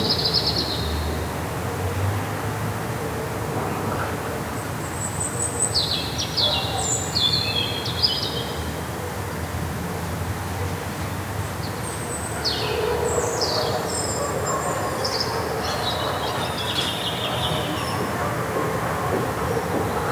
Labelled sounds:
European Robin (Erithacus rubecula)
- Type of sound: song
- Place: Santa Maria, Mato Santo Espírito(near Tavira), Tavira, Faro, Portugal
- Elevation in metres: 30
- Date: 2018-12-11 17:43